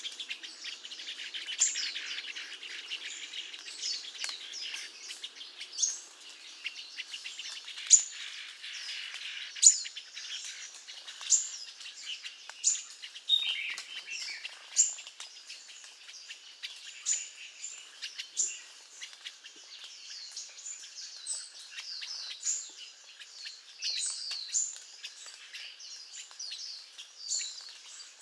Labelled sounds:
Blue-winged Minla (Actinodura cyanouroptera)
- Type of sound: call